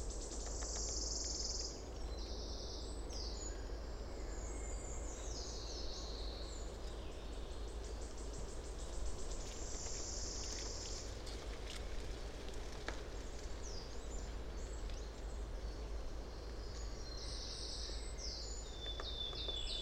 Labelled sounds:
Great Spotted Woodpecker (Dendrocopos major)
- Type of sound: drumming